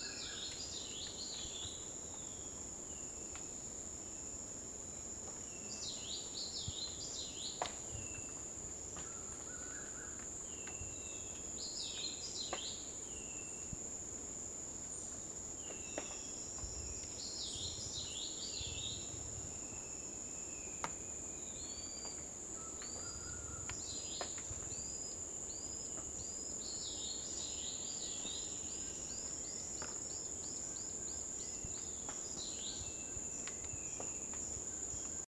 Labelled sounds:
Lanceolated Monklet (Micromonacha lanceolata)
- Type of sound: song